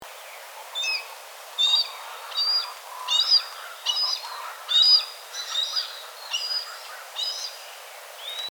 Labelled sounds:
Harris's Hawk (Parabuteo unicinctus)
- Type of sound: call
- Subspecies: harrisi
- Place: Jorupe reserve, east of Macará, Loja, Ecuador
- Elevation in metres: 600
- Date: 2007-12-19 06:20